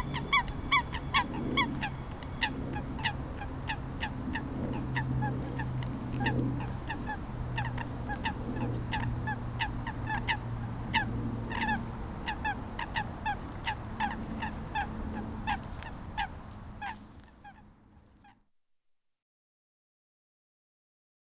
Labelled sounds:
Eurasian Coot (Fulica atra)
- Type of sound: call